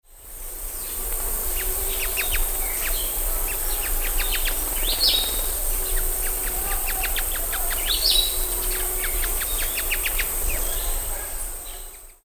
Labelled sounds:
Pacific Antwren (Myrmotherula pacifica)
- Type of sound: contact calls
- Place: Esmeraldas: San Miguel, Río Cayapas, Ecuador
- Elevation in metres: 70
- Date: 2001-05-16